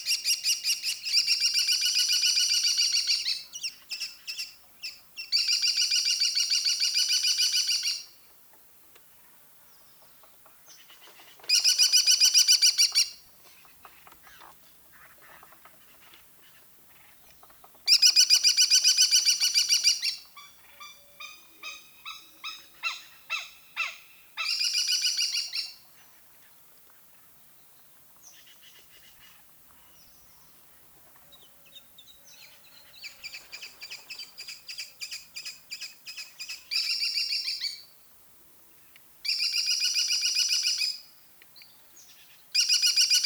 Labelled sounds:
American Kestrel (Falco sparverius)